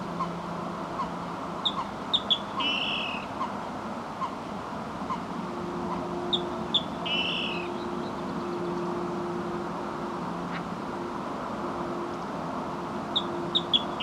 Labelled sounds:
Water Rail (Rallus aquaticus)
- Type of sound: song